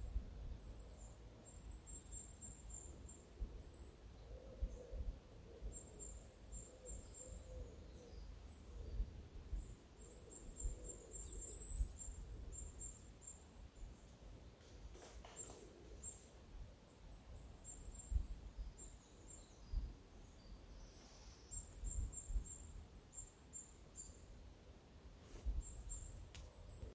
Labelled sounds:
Common Firecrest (Regulus ignicapilla)
- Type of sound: call